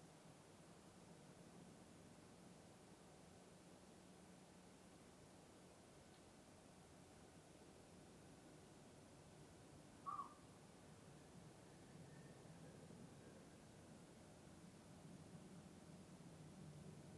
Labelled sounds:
Eurasian Bittern (Botaurus stellaris)
- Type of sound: flight call